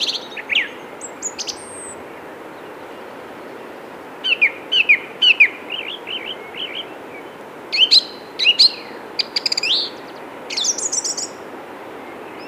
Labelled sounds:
Song Thrush (Turdus philomelos)
- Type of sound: song